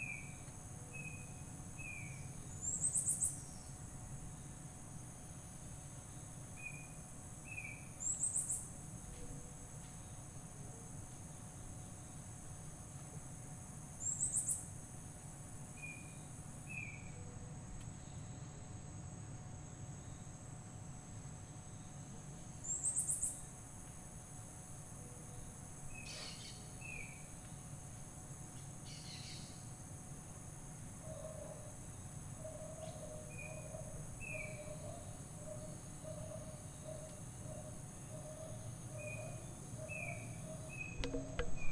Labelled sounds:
Charming Hummingbird (Polyerata decora)
- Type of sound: m male